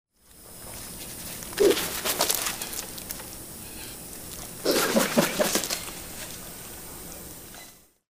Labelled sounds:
Black Vulture (Coragyps atratus)
- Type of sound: call
- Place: Orlando Wetlands, Christmas, Orange County, Florida, United States
- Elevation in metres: 0
- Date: 2019-01-06 10:35